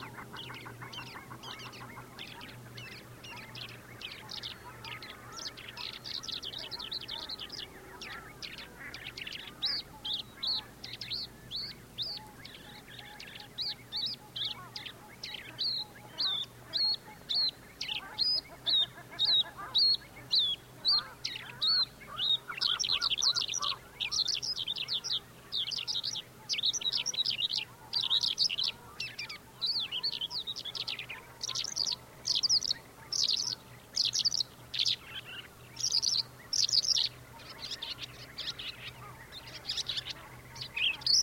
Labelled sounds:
Asian Short-toed Lark (Alaudala cheleensis)
- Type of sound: song